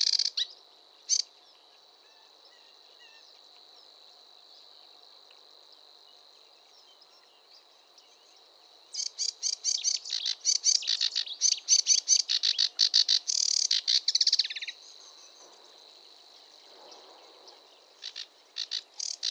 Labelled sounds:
Sedge Warbler (Acrocephalus schoenobaenus)
- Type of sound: song